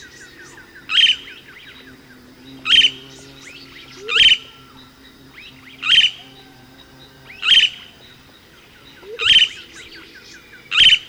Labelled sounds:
Boat-billed Flycatcher (Megarynchus pitangua)
- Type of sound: dawn song